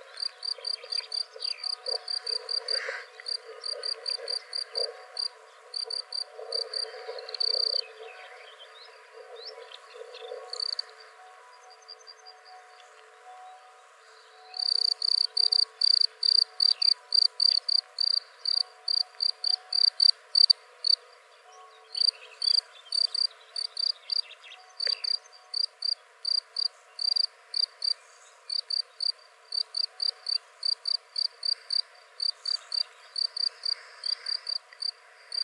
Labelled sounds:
Field Cricket (Gryllus campestris)
- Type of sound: song